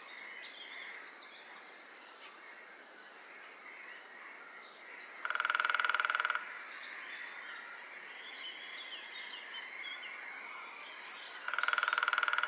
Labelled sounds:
Lesser Spotted Woodpecker (Dryobates minor)
- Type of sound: drumming